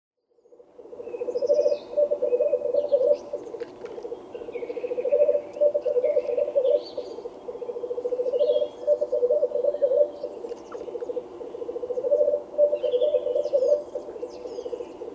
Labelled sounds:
Black Grouse (Lyrurus tetrix)
- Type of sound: song, sound from the mating play
- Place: Hosbjor, Ringsaker, County of Hedmark, Norway
- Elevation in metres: 150
- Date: 2014-04-25 07:00